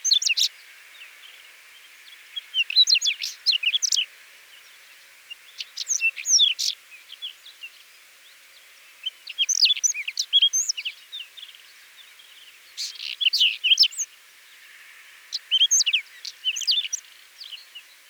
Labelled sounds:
Whinchat (Saxicola rubetra)
- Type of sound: song